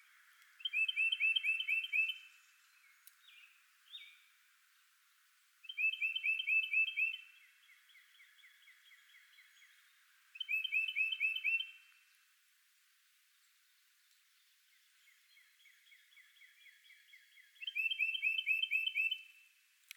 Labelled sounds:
Tufted Titmouse (Baeolophus bicolor)
- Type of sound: song
- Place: North Carolina (near Raleigh), Wake County, North Carolina, United States
- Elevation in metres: 110
- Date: 2017-04-08 17:30